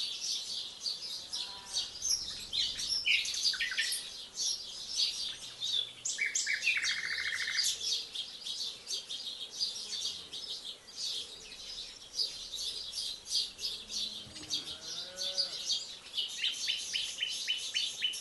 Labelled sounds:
House Sparrow (Passer domesticus)